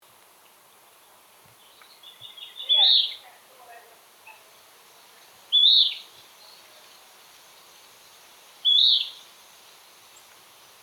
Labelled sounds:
Western Wood Pewee (Contopus sordidulus)
- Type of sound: call
- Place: Carson City, Douglas County, Nevada, United States
- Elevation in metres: 2400
- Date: 2021-07-06 14:30
- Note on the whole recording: About 10m away in coniferous forest